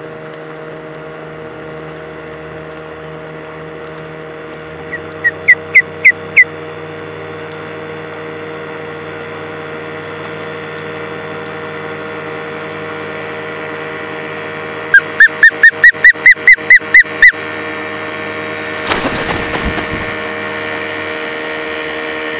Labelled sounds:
Western Osprey (Pandion haliaetus)
- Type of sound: call